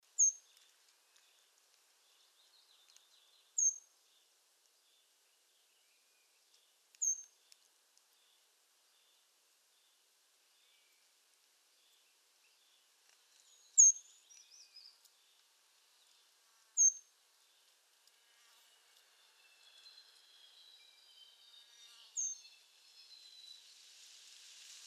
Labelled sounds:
Brown Creeper (Certhia americana)
- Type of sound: call
- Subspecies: albescens
- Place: Mesa El Campanero, Yécora, Sonora, Mexico
- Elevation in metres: 2100
- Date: 2018-05-16 08:05
- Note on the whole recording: calling while foraging